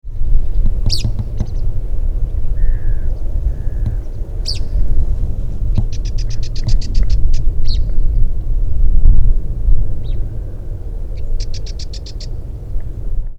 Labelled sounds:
Richard's Pipit (Anthus richardi)
- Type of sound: flight call
- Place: Mas Chauvet / ISTRES, France
- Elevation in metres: 30
- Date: 2011-12-13 10:12